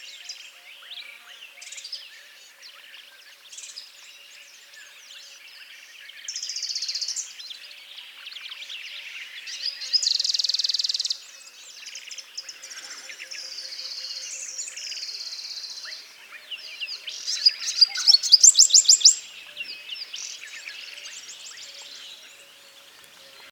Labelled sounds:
White-bellied Sunbird (Cinnyris talatala)